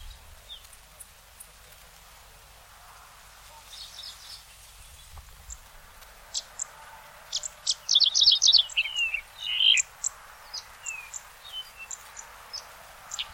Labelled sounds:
Horsfield's Bush Lark (Mirafra javanica)
- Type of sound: song